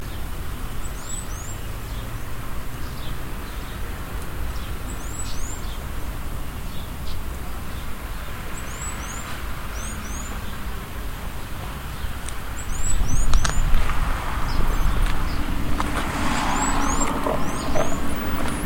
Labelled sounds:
Blue Waxbill (Uraeginthus angolensis)
- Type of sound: song
- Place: CBU campus, Kitwe, Copperbelt, Zambia
- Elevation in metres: 1200
- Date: 2013-10-27 12:00
- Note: bird not seen, ID based on comparison with other recordings on XC. Up in a small tree on CBU campus, recorded at maybe 6m distance